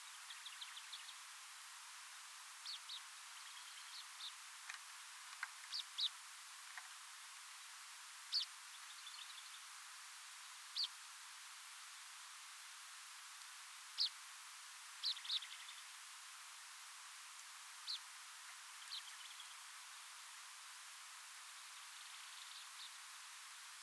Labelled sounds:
Richard's Pipit (Anthus richardi)
- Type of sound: call
- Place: Baikal Ringing Station, Tankhoy, Irkutsk, Russian Federation
- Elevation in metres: 440
- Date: 2018-06-04 07:45